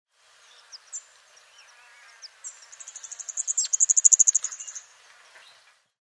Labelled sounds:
Red-collared Widowbird (Euplectes ardens)
- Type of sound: call
- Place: Pretoriuskop area, Kruger National Park, Mpumalanga, South Africa
- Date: 2013-02-14 08:00